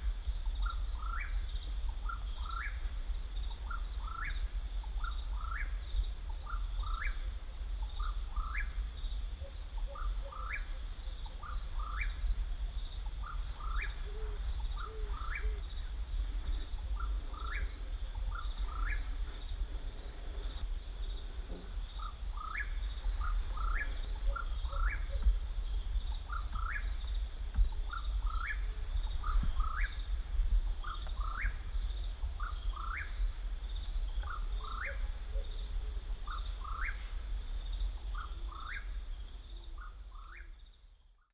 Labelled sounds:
Mexican Whip-poor-will (Antrostomus arizonae)
- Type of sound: call